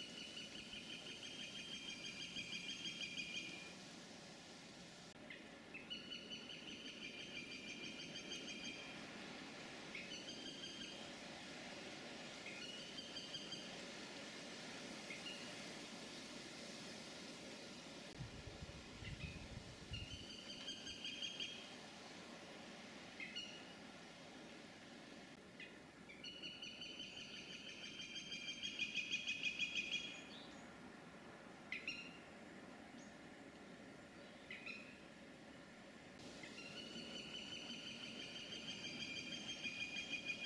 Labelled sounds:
Northern Goshawk (Accipiter gentilis)
- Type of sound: call